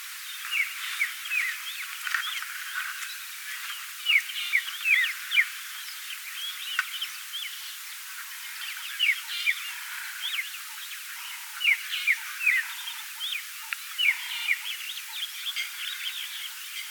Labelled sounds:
Fork-tailed Drongo (Dicrurus adsimilis)
- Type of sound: song
- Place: Serengeti, Mara Region, Tanzania
- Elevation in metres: 1400
- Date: 2018-06-12 06:30
- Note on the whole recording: In the trees (?), near the camp, at dawn. Thank you in advance for your help. Bernard ID by Peter Boesman